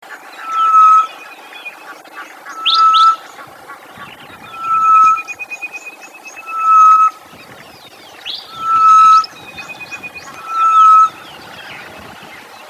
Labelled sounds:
Grey-headed Bushshrike (Malaconotus blanchoti)
- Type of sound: call?
- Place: near Skukuza Camp, Kruger National Park, South Africa
- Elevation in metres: 261
- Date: 2011-10-25